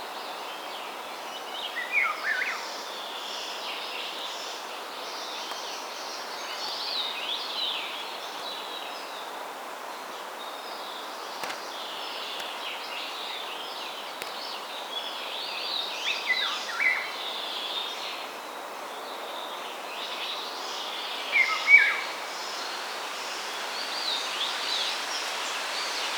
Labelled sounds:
Eurasian Golden Oriole (Oriolus oriolus)